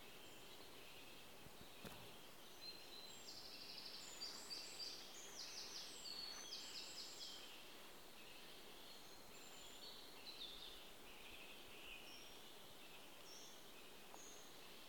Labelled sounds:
Black Stork (Ciconia nigra)